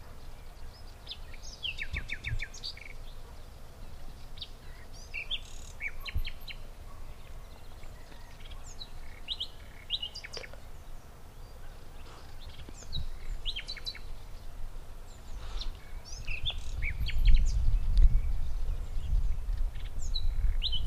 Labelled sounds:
Common Nightingale (Luscinia megarhynchos)
- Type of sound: song